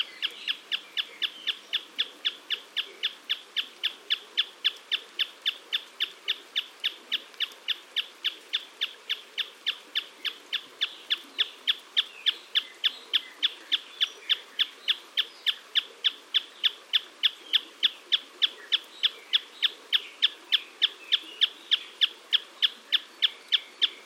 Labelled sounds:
Diamantina Tapaculo (Scytalopus diamantinensis)
- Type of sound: song